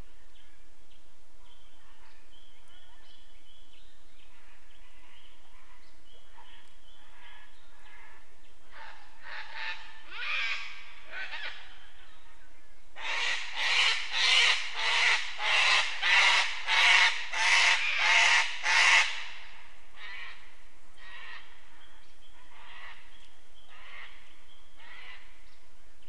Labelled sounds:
Sulphur-crested Cockatoo (Cacatua galerita)
- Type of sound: call